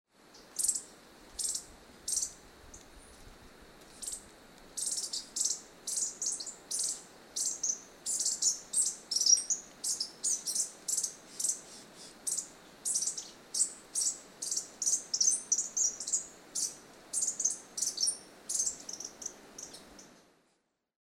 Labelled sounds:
Black-eared Warbler (Basileuterus melanotis)
- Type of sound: call
- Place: Parque Nacional Tapantí, Cartago, Costa Rica
- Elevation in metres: 1530
- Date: 2016-07-19 12:35
- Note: Foraging in a loose flock through dense viney secondary forest on a steep slope. The nasal begging call in the background is an Ochraceous Wren